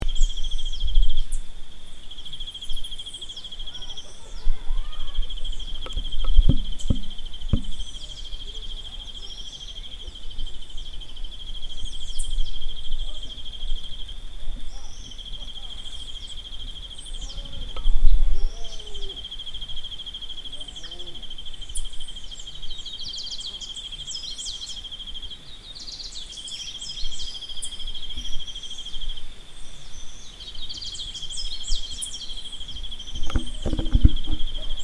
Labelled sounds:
Blue-necked Tanager (Stilpnia cyanicollis)
- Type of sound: song
- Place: Ebéjico, Antioquia, Colombia
- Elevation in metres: 1100
- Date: 2017-06-30 09:00
- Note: One male seen on forest edge foraging on canopy. Recording distance was problably 10 meters